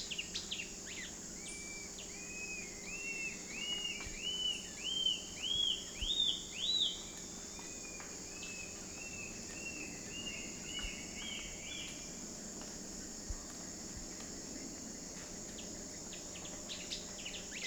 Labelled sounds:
Grey Antwren (Myrmotherula menetriesii)
- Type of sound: song